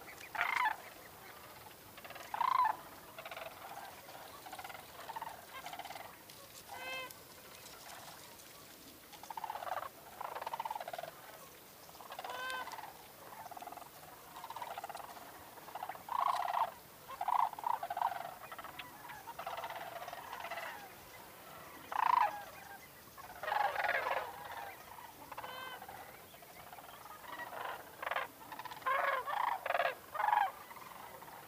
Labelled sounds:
Sandhill Crane (Antigone canadensis)